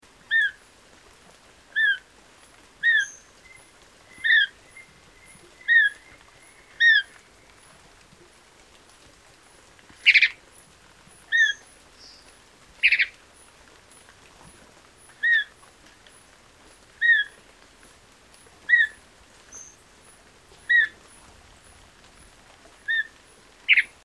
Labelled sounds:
Bicolored Antvireo (Dysithamnus occidentalis)
- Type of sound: call
- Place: Guacamayos Ridge, Napo, Ecuador
- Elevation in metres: 2150
- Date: 2010-07-26 07:00